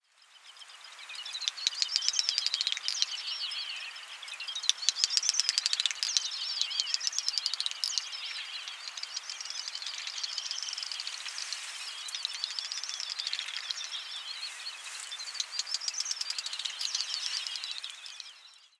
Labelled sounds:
Great Snipe (Gallinago media)
- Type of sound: song
- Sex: male
- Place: Levanger, Nord-Trøndelag, Norway
- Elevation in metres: 550
- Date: 2012-06-06 23:30